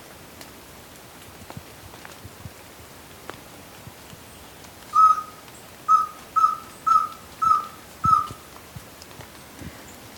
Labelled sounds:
Pale-billed Antpitta (Grallaria carrikeri)
- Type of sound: song